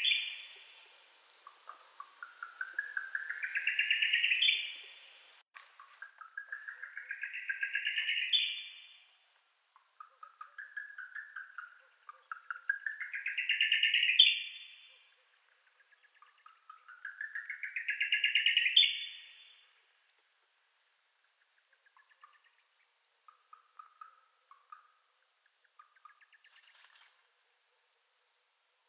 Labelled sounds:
Buff-collared Nightjar (Antrostomus ridgwayi)
- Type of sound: song